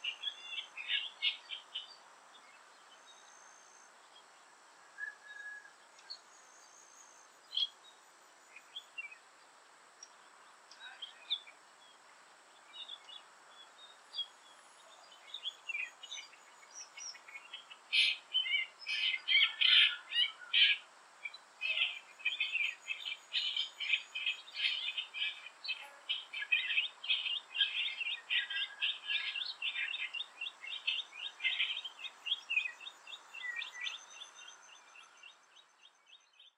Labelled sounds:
Black Drongo (Dicrurus macrocercus)
- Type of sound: subsong